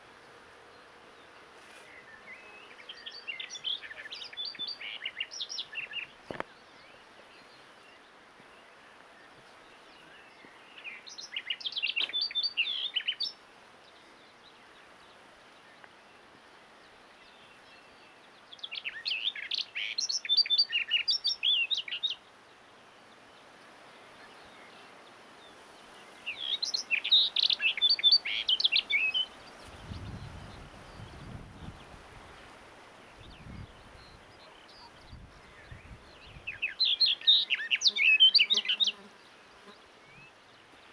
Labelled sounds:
Barred Warbler (Curruca nisoria)
- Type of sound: song
- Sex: male
- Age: adult
- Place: Gmina Swarzędz, Poznański, wielkopolskie, Poland
- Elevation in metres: 70
- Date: 2023-05-21 12:00